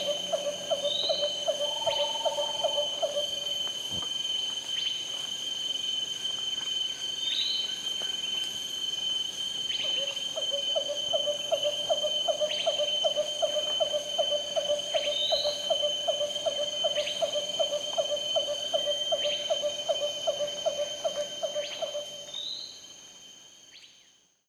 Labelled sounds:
Golden-whiskered Barbet (Psilopogon chrysopogon)
- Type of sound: song